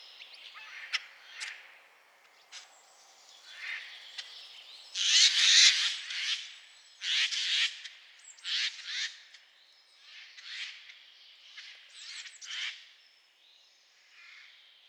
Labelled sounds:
Eurasian Jay (Garrulus glandarius)
- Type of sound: Different interaction calls
- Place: Chassey, Côte-d'Or, Bourgogne-Franche-Comté, France
- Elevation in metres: 340
- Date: 2023-03-22 09:30
- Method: in the hand